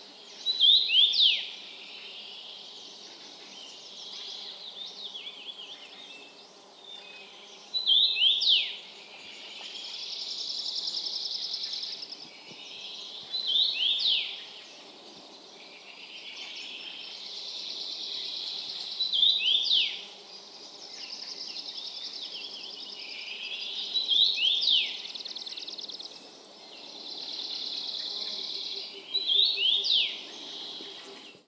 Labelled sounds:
Common Rosefinch (Carpodacus erythrinus)
- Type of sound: song
- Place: Mirnoye, Turukhansky District, Krasnoyarsk Krai, Russian Federation
- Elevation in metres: 20
- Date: 2017-06-07 07:00